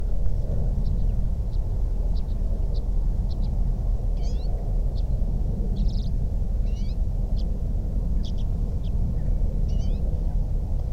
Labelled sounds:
Common Redpoll (Acanthis flammea)
- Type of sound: flight call
- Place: Rekken, Berkelland, Gelderland, Netherlands
- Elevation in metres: 20
- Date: 2023-02-26 09:30